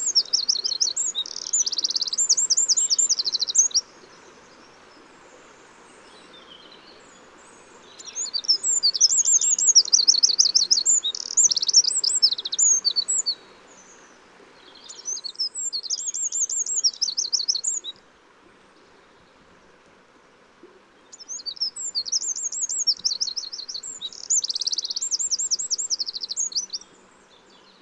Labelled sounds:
Eurasian Wren (Troglodytes troglodytes)
- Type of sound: song